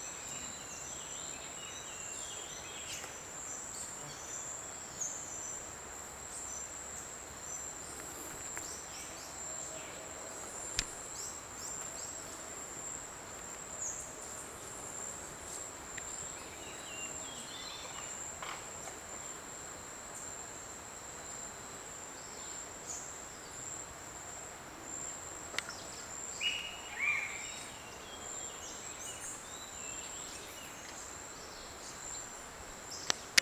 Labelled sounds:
Squirrel Cuckoo (Piaya cayana)
- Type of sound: song
- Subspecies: thermophila
- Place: Lancetilla Botanical Gardens (Tela), Honduras
- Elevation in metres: 30
- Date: 2016-07-14 09:30